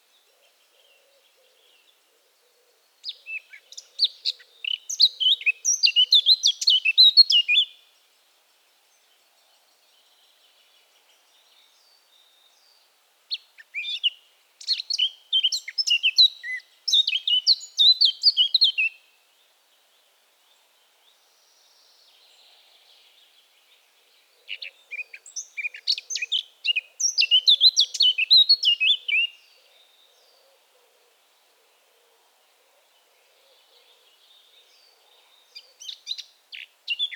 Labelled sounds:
Eurasian Blackcap (Sylvia atricapilla)
- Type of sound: song